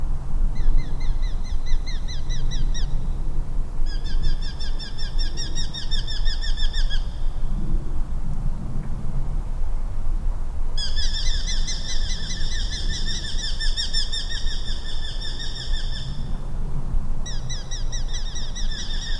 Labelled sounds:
Eurasian Hobby (Falco subbuteo)
- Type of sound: begging call
- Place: Makegembos, Schelderode, Merelbeke - Belgium, Belgium
- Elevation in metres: 40
- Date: 2018-08-12 20:00
- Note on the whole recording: Given location on the map is just indicative of the general area. Calls of both adults and two recently fledged juveniles